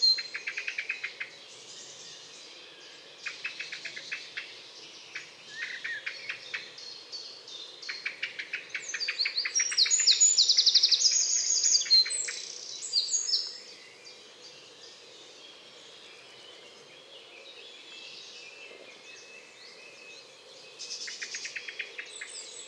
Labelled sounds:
Song Thrush (Turdus philomelos)
- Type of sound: alarm call, low tiouk
- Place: Gif-sur-Yvette, Essonne, Île-de-France, France
- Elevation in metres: 70
- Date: 2020-06-20 05:00